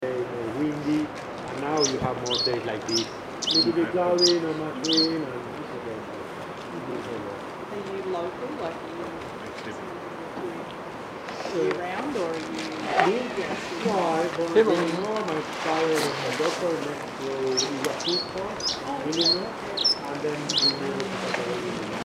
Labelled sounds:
Patagonian Sierra Finch (Phrygilus patagonicus)
- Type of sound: song
- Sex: male
- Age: adult
- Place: El Chaltén, Lago Argentino Department, Santa Cruz, Argentina
- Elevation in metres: 420
- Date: 2020-01-07 17:00